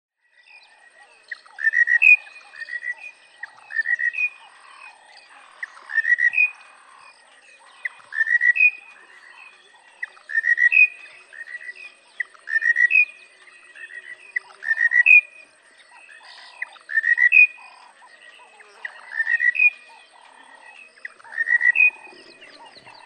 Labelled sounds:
Monotonous Lark (Mirafra passerina)
- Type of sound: song
- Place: Punda Maria area, Kruger National Park, Limpopo, South Africa
- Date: 2013-02-07 08:00